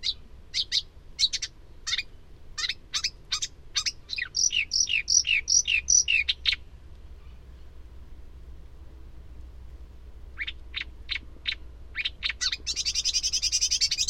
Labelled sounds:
Marsh Warbler (Acrocephalus palustris)